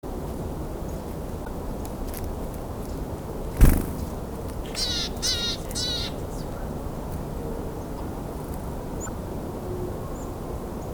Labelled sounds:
Willow Tit (Poecile montanus)
- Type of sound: call
- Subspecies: borealis
- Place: Cheboksary, Zvenigovsky District, Mari El Republic, Russian Federation
- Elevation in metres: 60
- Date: 2014-03-02 13:00